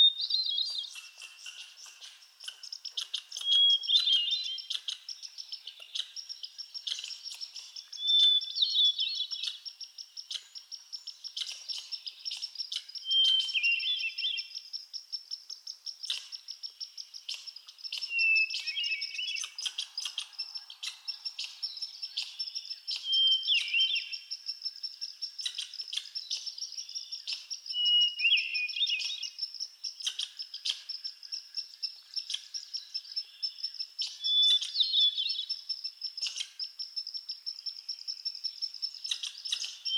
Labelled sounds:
Hermit Thrush (Catharus guttatus)
- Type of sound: song